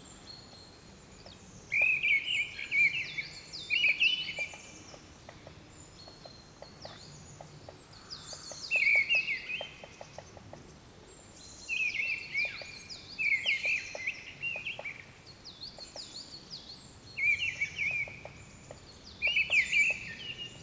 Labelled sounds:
Mistle Thrush (Turdus viscivorus)
- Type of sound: song